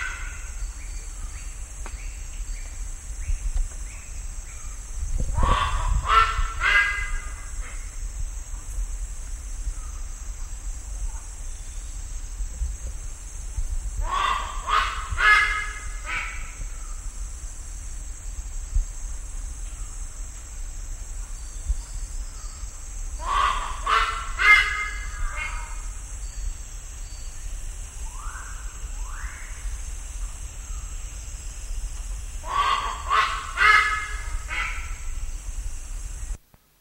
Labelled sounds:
Black-billed Brushturkey (Talegalla fuscirostris)
- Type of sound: song